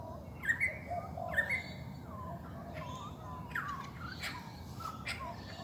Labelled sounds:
Little Friarbird (Philemon citreogularis)
- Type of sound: call
- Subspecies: citreogularis
- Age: adult
- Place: Aspley, Brisbane City, Queensland, Australia
- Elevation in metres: 30
- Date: 2020-02-11 05:57
- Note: liquid two-note vocalisation, followed by a twitter and two raspy notes